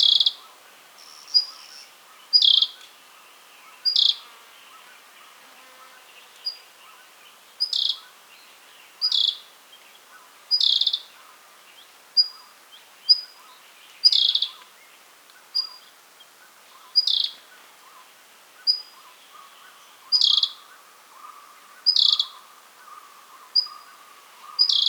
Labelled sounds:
Little Pied Flycatcher (Ficedula westermanni)